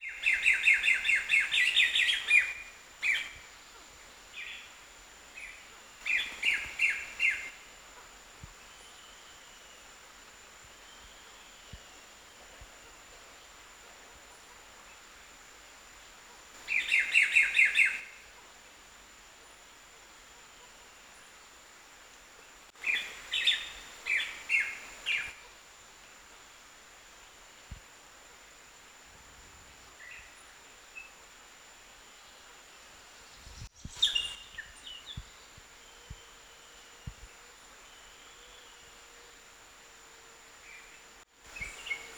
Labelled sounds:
Scarlet-rumped Cacique (Cacicus microrhynchus)
- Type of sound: song
- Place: Esquipulas, Quepos. Puntarenas, Costa Rica
- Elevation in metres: 260
- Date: 2020-04-09 08:30
- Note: Couple building a nest